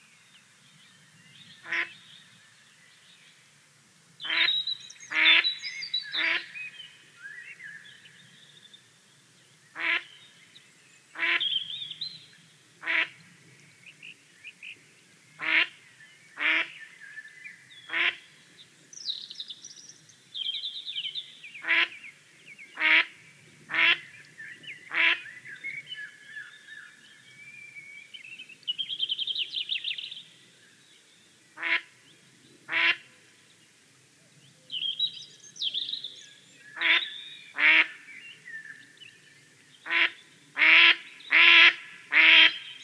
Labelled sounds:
Mallard (Anas platyrhynchos)
- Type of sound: call